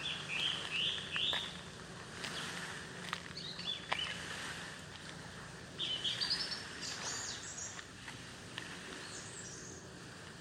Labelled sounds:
Song Thrush (Turdus philomelos)
- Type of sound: song